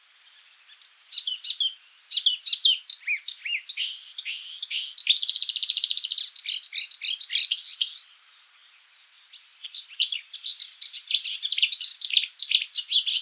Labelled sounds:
Marsh Warbler (Acrocephalus palustris)
- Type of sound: song